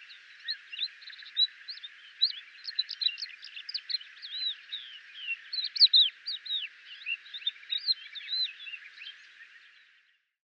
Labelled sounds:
Crested Lark (Galerida cristata)
- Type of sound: song